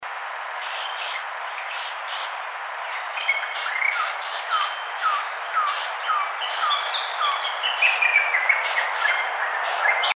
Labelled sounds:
Red-naped Trogon (Harpactes kasumba)
- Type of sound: song
- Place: Bole River area (Danum Valley), Lahad Datu District, Bahagian Tawau, Sabah, Malaysia
- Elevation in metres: 220